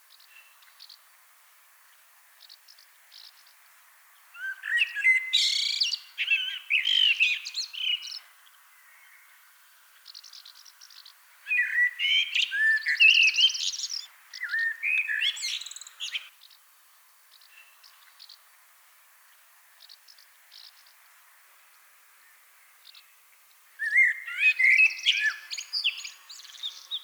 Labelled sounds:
Common Blackbird (Turdus merula)
- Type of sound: song